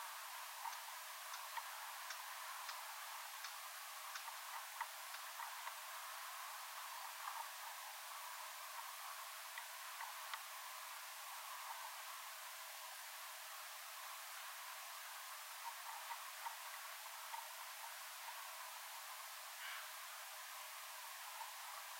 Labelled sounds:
Eurasian Jay (Garrulus glandarius)
- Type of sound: call
- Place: Bobingen / Schwettinger -in Bayern, Germany
- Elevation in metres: 516
- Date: 2018-09-06